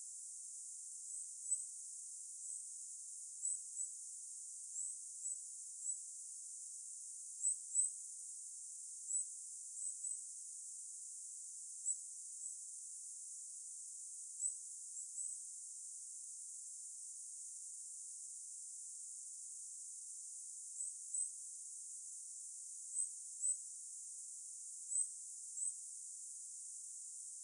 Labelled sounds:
Goldcrest (Regulus regulus)
- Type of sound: call